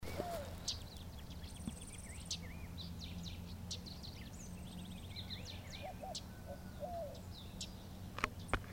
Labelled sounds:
Common Yellowthroat (Geothlypis trichas)
- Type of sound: call
- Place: Montaña de Izopo, Francisco Morazán, Honduras
- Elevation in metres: 1600
- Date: 2016-01-10 07:00